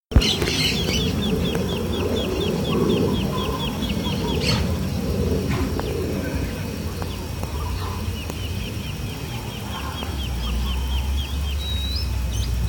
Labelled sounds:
Muscovy Duck (Cairina moschata)
- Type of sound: begging call
- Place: Agronomia UFGO - Rio Meia Ponte/Córrego Samambaia., Brazil
- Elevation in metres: 800
- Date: 2016-10-25 08:00
- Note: Filhote perdido do grupo - Local com criação de peixes e alevinos - Rio Meia Ponte - Agronomia UFGO